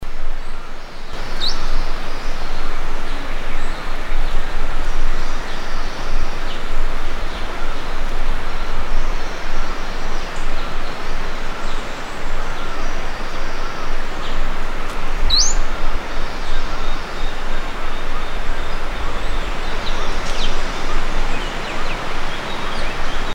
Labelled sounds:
Grey-cheeked Warbler (Phylloscopus poliogenys)
- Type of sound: call
- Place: Eaglenest Wildlife Sanctuary, Arunachal Pradesh, India
- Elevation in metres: 1300
- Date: 2011-04-21 11:20